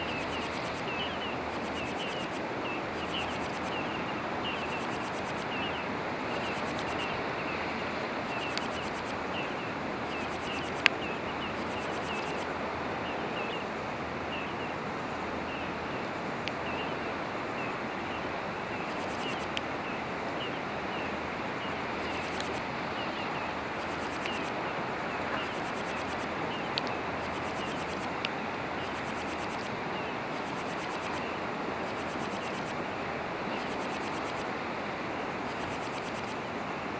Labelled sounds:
Ruddy Turnstone (Arenaria interpres)